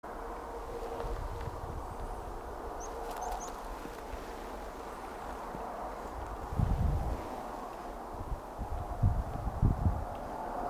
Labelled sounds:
Meadow Pipit (Anthus pratensis)
- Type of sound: flight call
- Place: Noyabrsk, Gorod Noyabr'sk, Yamalo-Nenetskiy, Russian Federation
- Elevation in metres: 100
- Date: 2018-05-25 03:30